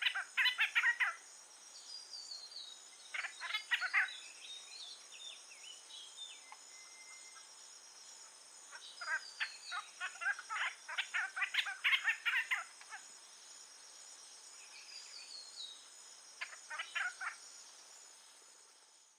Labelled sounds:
Swamp Palm Bulbul (Thescelocichla leucopleura)
- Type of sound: song